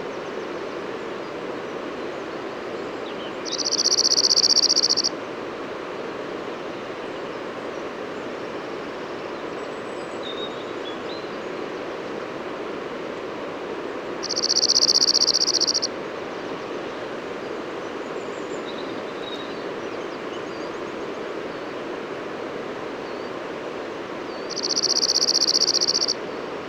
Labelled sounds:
Cirl Bunting (Emberiza cirlus)
- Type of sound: song